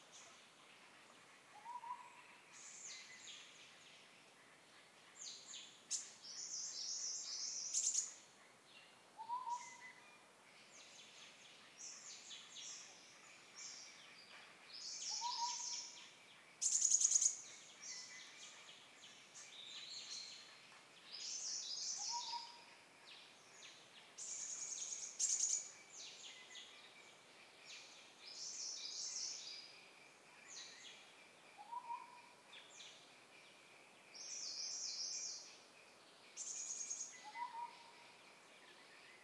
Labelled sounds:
White-browed Scimitar Babbler (Pomatorhinus schisticeps)
- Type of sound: song
- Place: Doi Suthep-Pui NP, Thailand
- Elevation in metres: 1500
- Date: 2018-11-27 07:50